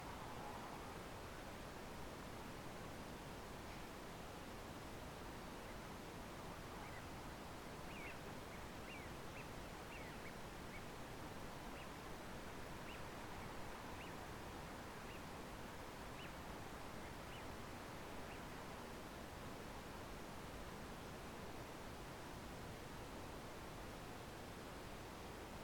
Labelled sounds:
Eurasian Wigeon (Mareca penelope)
- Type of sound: nocturnal flight call
- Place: Great Britain (near Wallington), Greater London, England, United Kingdom
- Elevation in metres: 80
- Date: 2020-04-02 21:48
- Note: Recorded at night using Tascam DR-05x recorder and a Depusheng Shotgun Microphone